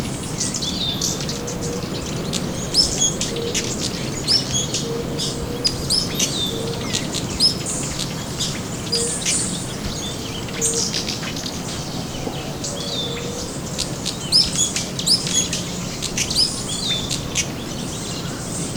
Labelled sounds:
Golden-tailed Sapphire (Chrysuronia oenone)
- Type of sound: call
- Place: Quebrada Mishquiyacu, Moyobamba, San Martin, Peru
- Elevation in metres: 1100
- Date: 2022-11-13 06:30